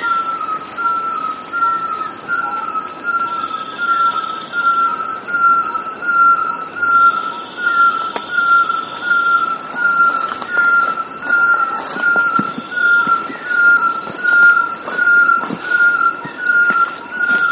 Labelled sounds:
Olive Long-tailed Cuckoo (Cercococcyx olivinus)
- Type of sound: song